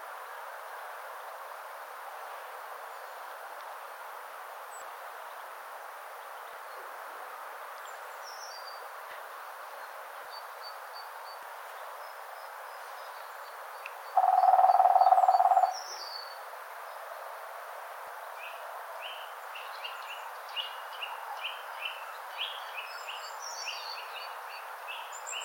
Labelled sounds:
Grey-headed Woodpecker (Picus canus)